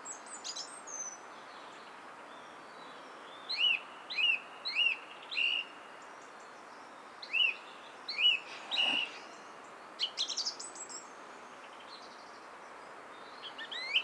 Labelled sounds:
Song Thrush (Turdus philomelos)
- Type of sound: song